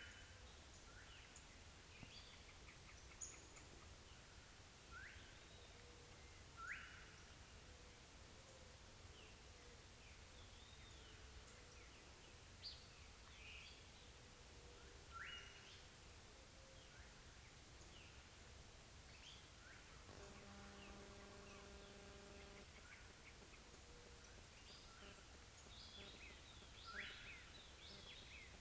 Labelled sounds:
Pale-browed Tinamou (Crypturellus transfasciatus)
- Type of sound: call